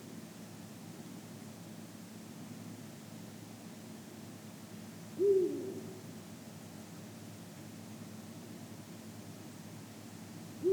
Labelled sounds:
Eurasian Eagle-Owl (Bubo bubo)
- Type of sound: song